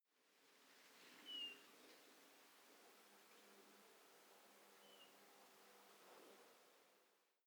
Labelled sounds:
European Golden Plover (Pluvialis apricaria)
- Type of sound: flight call
- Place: Arnhem, Arnhem, Gelderland, Netherlands
- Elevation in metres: 40
- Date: 2016-10-04 04:55